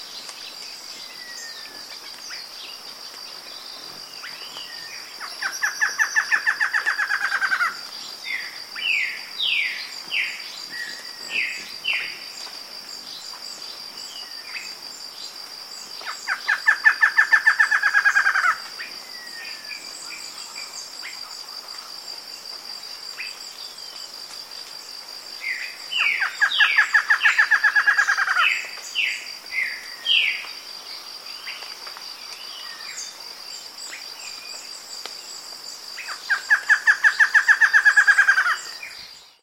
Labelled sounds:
Bar-crested Antshrike (Thamnophilus multistriatus)
- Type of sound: song